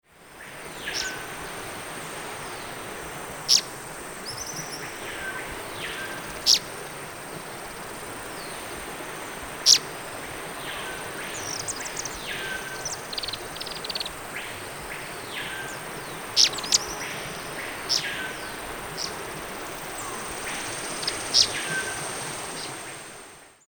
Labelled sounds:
White-banded Swallow (Atticora fasciata)
- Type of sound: call
- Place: Roura, piste Coralie, French Guiana
- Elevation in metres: 20
- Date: 2010-09-18